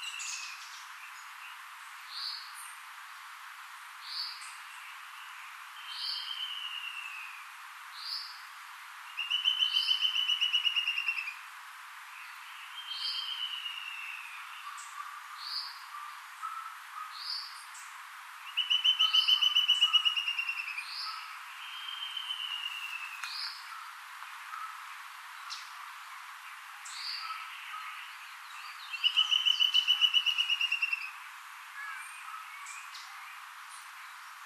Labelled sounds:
Rufous-backed Antvireo (Dysithamnus xanthopterus)
- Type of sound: song